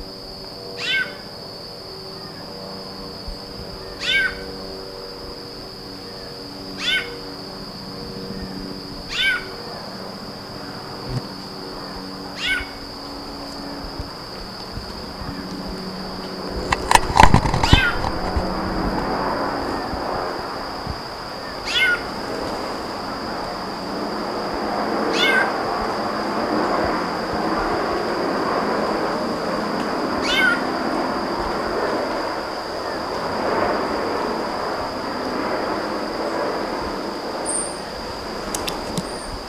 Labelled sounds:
White-necked Thrush (Turdus albicollis)
- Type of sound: call